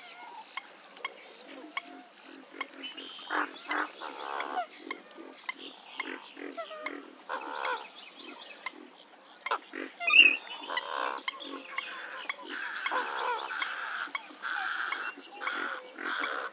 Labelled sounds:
Purple Gallinule (Porphyrio martinica)